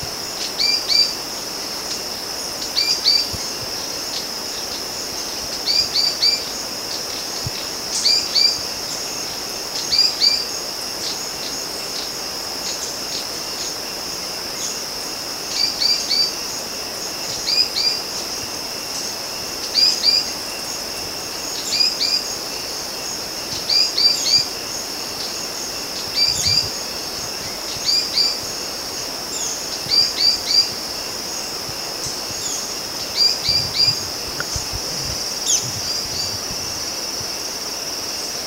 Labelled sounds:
Azara's Spinetail (Synallaxis azarae)